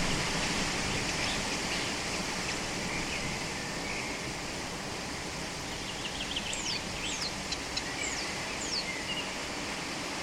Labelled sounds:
Red-backed Shrike (Lanius collurio)